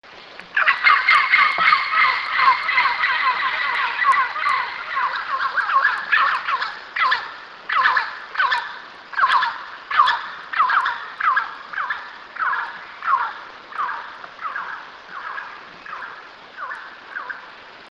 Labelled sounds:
Red-browed Amazon (Amazona rhodocorytha)
- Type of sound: call, flight call
- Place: Reserva Natural da Vale - Linhares, Espirito Santo, Brazil
- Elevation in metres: 50
- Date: 2009-01-22 18:15
- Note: in the canopy of threes at 30 m